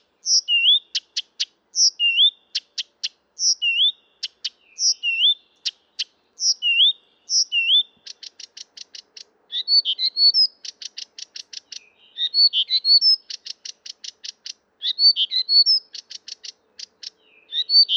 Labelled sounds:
Blyth's Reed Warbler (Acrocephalus dumetorum)
- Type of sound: song